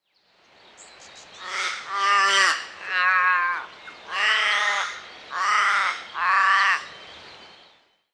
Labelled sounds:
Forest Raven (Corvus tasmanicus)
- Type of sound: call
- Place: South Bruny, Tasmania, Australia
- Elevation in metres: 0
- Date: 2014-11-20 07:30